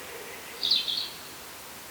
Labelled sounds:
Eurasian Skylark (Alauda arvensis)
- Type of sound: nocturnal flight call
- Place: Urbanização Mato Santo Espírito, Tavira, Faro, Portugal
- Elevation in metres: 30
- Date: 2020-10-25 04:53
- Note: I think it's the same call as XC599005; XC599007; XC599008; XC599009 Recorder: Zoom H1n Windscreen: Zoom WSU-1 Editing: Audacity (High-pass filter 1500Hz/6dB, sound normalized to -3dB)